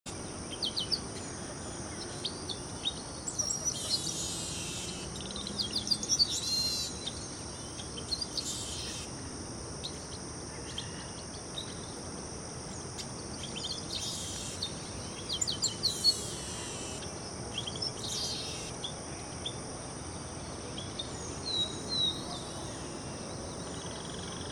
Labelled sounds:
Chestnut-capped Blackbird (Chrysomus ruficapillus)
- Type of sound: song
- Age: adult
- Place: Foz do Iguaçu, Foz do Iguaçu, Paraná, Brazil
- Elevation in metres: 180
- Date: 2020-09-30 07:42